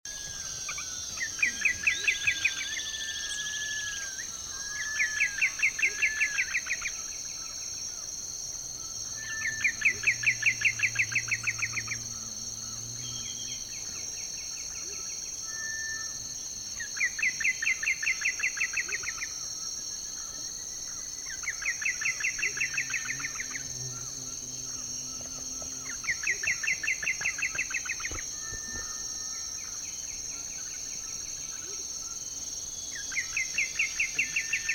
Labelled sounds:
Dusky Antbird (Cercomacroides tyrannina)
- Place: PNN Chiribiquete, cunaré- Amú, Colombia
- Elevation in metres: 350
- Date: 2001-01-02